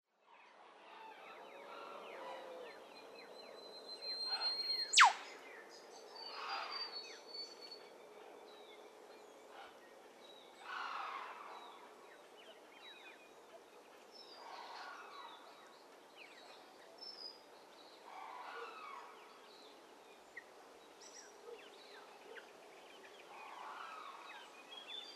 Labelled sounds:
Eastern Whipbird (Psophodes olivaceus)
- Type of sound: song
- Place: Bromfield Swamp, Queensland, Australia
- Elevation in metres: 750
- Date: 2015-08-19 08:30